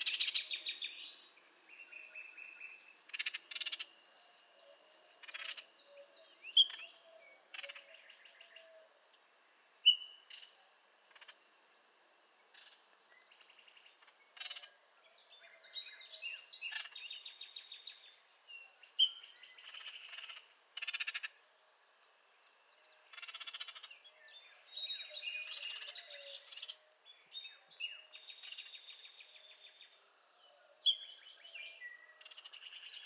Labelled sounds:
Streak-backed Oriole (Icterus pustulatus)
- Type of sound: call